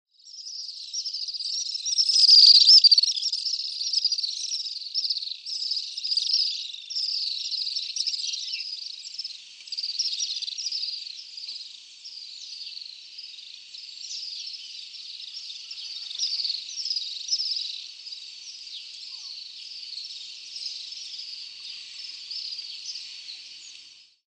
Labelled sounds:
Little Swift (Apus affinis)
- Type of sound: call
- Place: St Lucia area, Kwazulu-Natal, South Africa
- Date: 2014-11-02 11:00